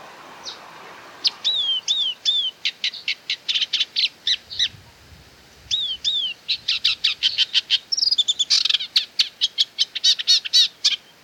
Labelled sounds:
African Reed Warbler (Acrocephalus baeticatus)